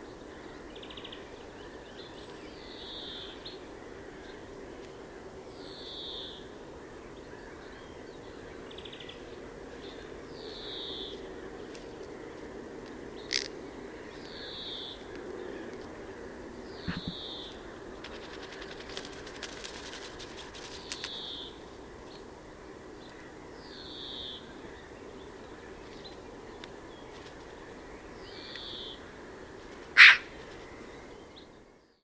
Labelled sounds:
Eurasian Magpie (Pica pica)
- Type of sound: call
- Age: adult, uncertain
- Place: Uppsala, Uppsala, Uppsala län, Sweden
- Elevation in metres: 0
- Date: 2022-04-10 08:00
- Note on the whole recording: Feeding in a tree while calling softly with its rasping sound